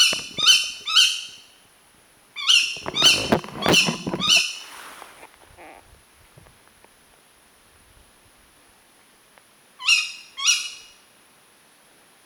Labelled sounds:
Tawny Owl (Strix aluco)
- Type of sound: call, distance call, excitement call
- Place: Doorn, Utrechtse Heuvelrug, Utrecht, Netherlands
- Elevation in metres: 4
- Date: 2019-07-18 23:30
- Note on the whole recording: Bird perched in an oak tree directly above the recorder